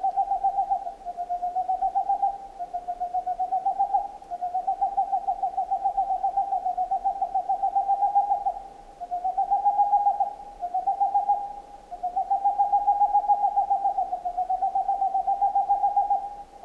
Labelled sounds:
Boreal Owl (Aegolius funereus)